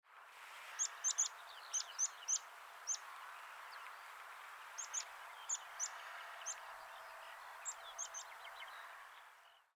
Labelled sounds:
Meadow Pipit (Anthus pratensis)
- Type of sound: flight call
- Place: Gmina Bieżuń (near Karniszyn), żuromiński, mazowieckie, Poland
- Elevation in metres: 120
- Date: 2014-04-17 09:00